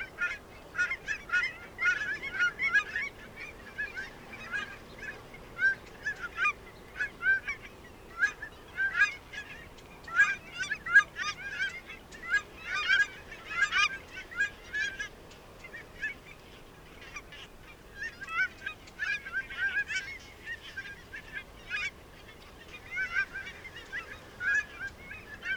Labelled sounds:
Cackling Goose (Branta hutchinsii)
- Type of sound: call